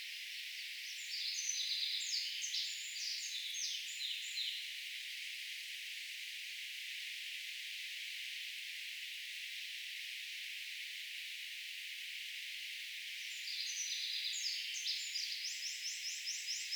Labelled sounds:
Olive-backed Pipit (Anthus hodgsoni)
- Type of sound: song